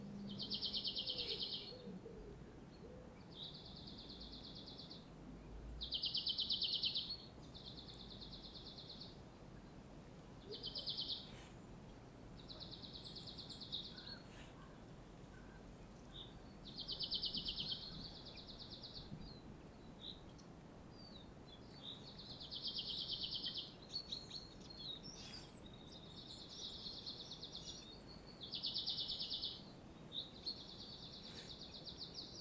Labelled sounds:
Marsh Tit (Poecile palustris)
- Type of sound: song
- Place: Berlin, Berlin, Germany
- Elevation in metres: 40
- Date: 2020-03-25 09:35